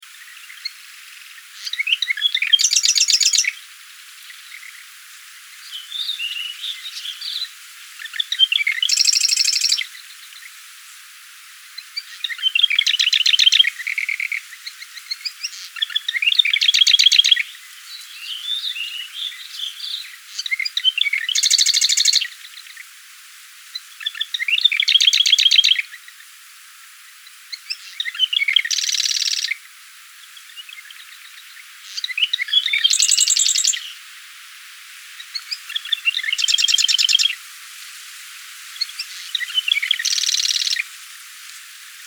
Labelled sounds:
Marsh Wren (Cistothorus palustris)
- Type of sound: song
- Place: Anahuac, Chambers County, Texas, United States
- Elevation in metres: 0
- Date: 2018-05-21